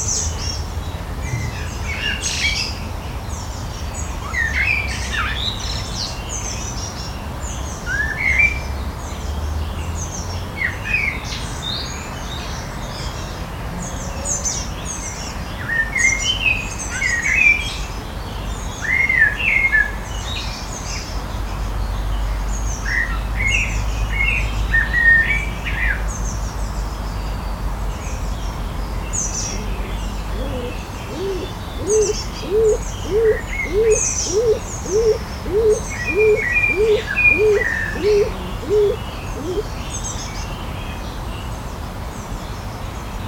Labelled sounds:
Stock Dove (Columba oenas)
- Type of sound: song